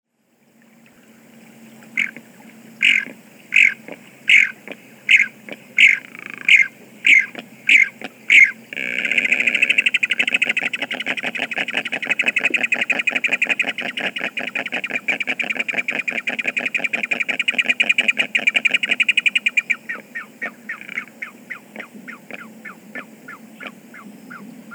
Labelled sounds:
Flying Steamer Duck (Tachyeres patachonicus)
- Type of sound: call
- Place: PN Lago Puelo, Chubut, Argentina